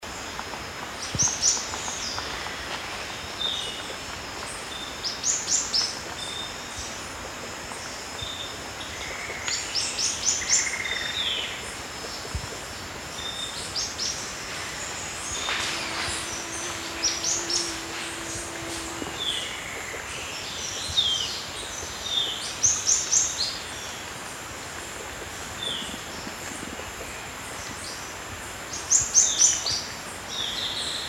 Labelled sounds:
Plain Xenops (Xenops minutus)
- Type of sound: song
- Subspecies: obsoletus
- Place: Napo: Napo Galeras, Ecuador
- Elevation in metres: 1175
- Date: 2005-03-31 13:45
- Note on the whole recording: Id.? Not seen well. Humid primary forest